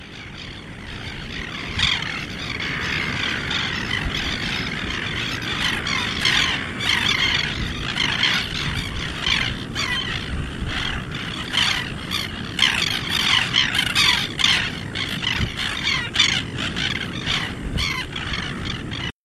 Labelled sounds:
Greater Crested Tern (Thalasseus bergii)
- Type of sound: call
- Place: Port Alfred (near Kenton-on-Sea), Western District, Eastern Cape, South Africa
- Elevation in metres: 0
- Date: 2015-02-24 08:27
- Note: Slight wind interference